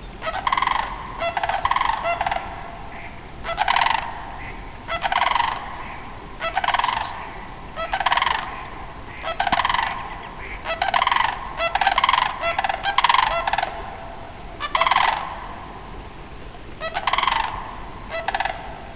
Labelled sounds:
Sandhill Crane (Antigone canadensis)
- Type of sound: call